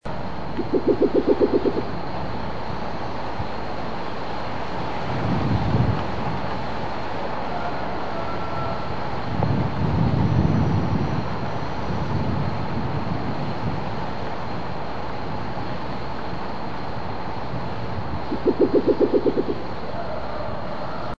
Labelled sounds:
Spectacled Owl (Pulsatrix perspicillata)
- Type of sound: song
- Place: Serra de Baturité, Ceará, Brazil
- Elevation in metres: 850
- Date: 2006-09-14 04:50